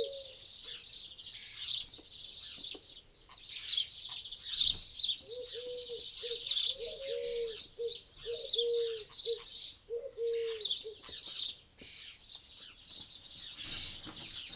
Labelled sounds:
House Sparrow (Passer domesticus)
- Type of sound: call